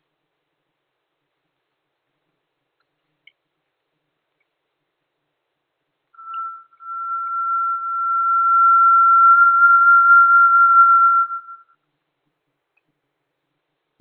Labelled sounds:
Brazilian Tinamou (Crypturellus strigulosus)
- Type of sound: song